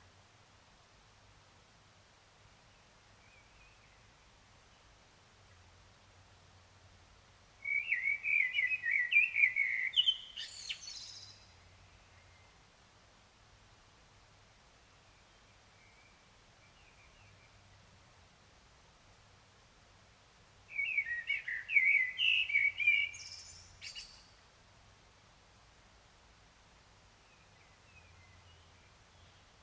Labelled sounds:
Common Blackbird (Turdus merula)
- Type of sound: song